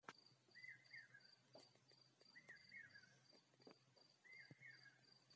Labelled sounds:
Common Hawk-Cuckoo (Hierococcyx varius)
- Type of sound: call
- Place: Tikarpada, Angul, Odisha, India
- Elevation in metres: 70
- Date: 2021-01-31 02:30